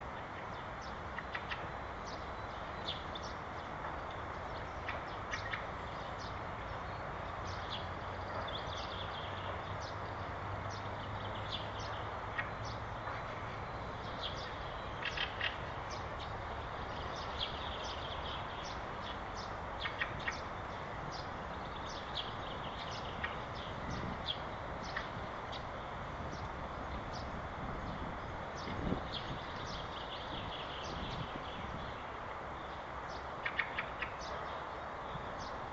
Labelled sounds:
Fieldfare (Turdus pilaris)
- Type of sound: call
- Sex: male
- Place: Cheboksary, gorod Cheboksary, Chuvashia, Russian Federation
- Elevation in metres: 160
- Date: 2013-04-18 13:00